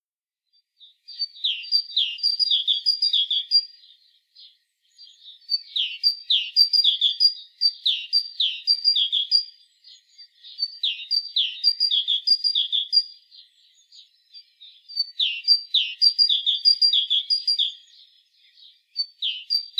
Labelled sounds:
Great Tit (Parus major)
- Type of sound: song
- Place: Neuve-Église, Bas-Rhin, Alsace, France
- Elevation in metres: 300
- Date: 2015-04-09 06:33